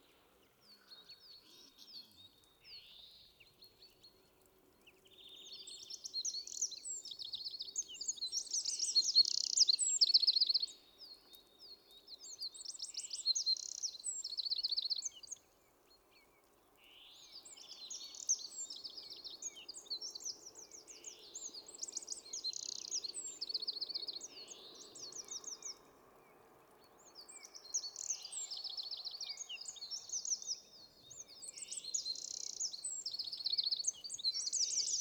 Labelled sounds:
Eurasian Wren (Troglodytes troglodytes)
- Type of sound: song